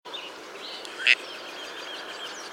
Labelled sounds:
Gadwall (Mareca strepera)
- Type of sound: flight call
- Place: Geel, Antwerpen, Vlaanderen, Belgium
- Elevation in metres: 20
- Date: 2020-04-28 10:10